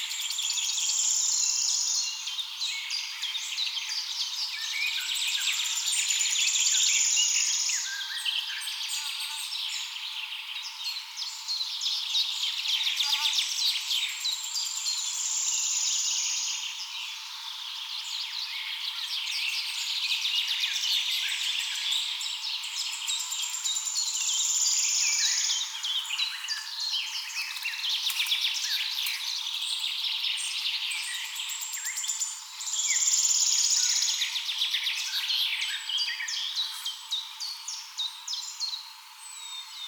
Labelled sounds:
Wood Warbler (Phylloscopus sibilatrix)